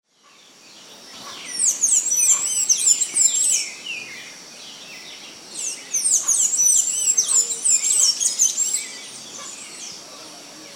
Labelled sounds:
Blue-grey Tanager (Thraupis episcopus)
- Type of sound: song
- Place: Palanda, Zamora Chinchipe, Ecuador
- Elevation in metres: 1400
- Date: 2016-02-22 07:00